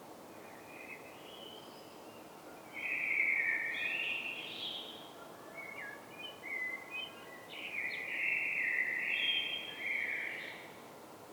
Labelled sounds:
Common Blackbird (Turdus merula)
- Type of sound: song